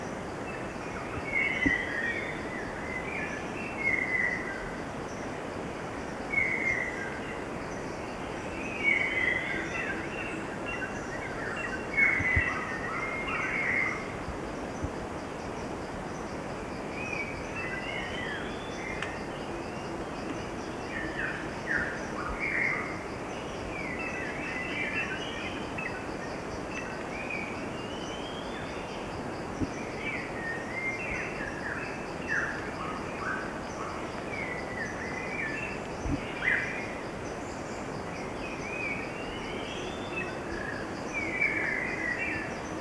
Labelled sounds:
Stork-billed Kingfisher (Pelargopsis capensis)
- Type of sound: song
- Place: Cát Tiên National Park, Vietnam
- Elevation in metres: 130
- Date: 2000-04-18
- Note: Varied, fluty whistles, quite low. Suggestions for its id are welcome!